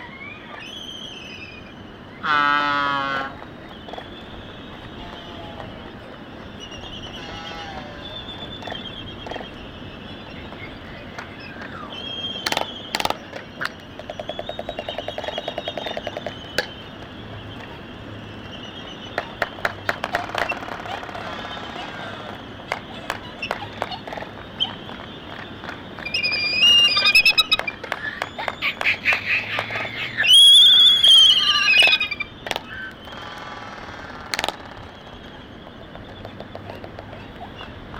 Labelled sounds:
Laysan Albatross (Phoebastria immutabilis)